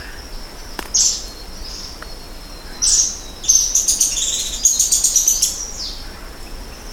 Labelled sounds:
Ochre-breasted Foliage-gleaner (Anabacerthia lichtensteini)
- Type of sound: call
- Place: Parque Provincial Cruce Caballero, Misiones, Argentina
- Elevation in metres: 650
- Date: 2019-03-24 10:05
- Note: Grabado en las cercanias de la Caña fistula gigante (gigant tree)